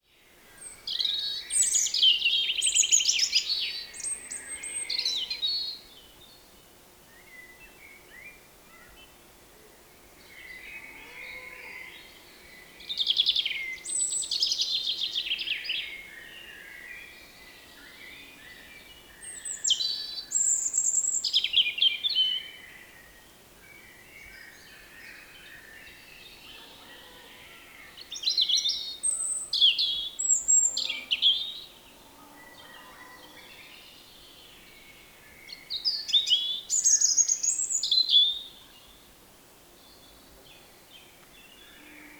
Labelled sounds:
European Robin (Erithacus rubecula)
- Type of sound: song
- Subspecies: rubecula
- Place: Andon, Alpes-Maritimes, Provence-Alpes-Côte d'Azur, France
- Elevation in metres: 1100
- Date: 2016-05-27 21:15
- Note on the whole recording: Same bird as XC326536